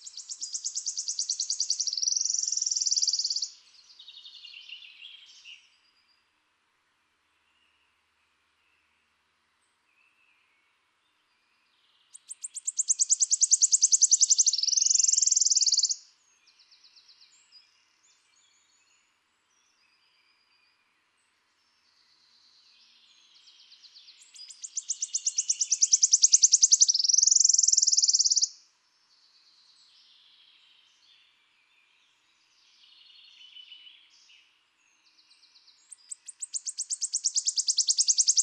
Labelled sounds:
Wood Warbler (Phylloscopus sibilatrix)
- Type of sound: song